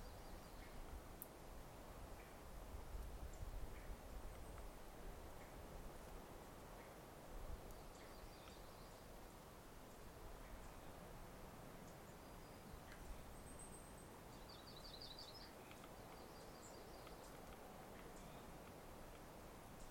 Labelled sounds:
Blackpoll Warbler (Setophaga striata)
- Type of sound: song